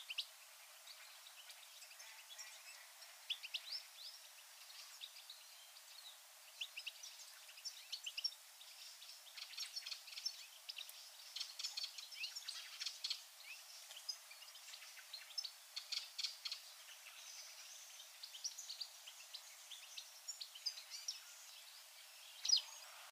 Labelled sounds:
Redwing (Turdus iliacus)